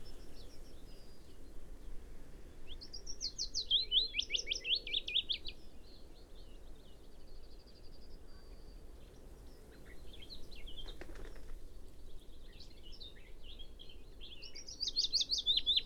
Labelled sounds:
Willow Warbler (Phylloscopus trochilus)
- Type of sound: song
- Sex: male
- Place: Ryedale District (near West Lutton), North Yorkshire, England, United Kingdom
- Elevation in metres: 100
- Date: 2015-05-21 05:23